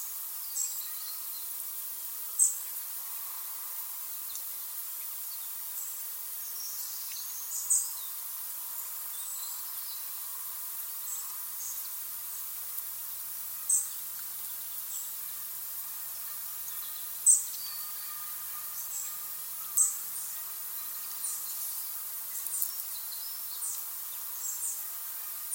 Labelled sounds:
European Robin (Erithacus rubecula)
- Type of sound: call
- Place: Briteiros (Santo Estêvão), Guimarães, Braga, Portugal
- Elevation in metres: 130
- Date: 2022-10-05 12:05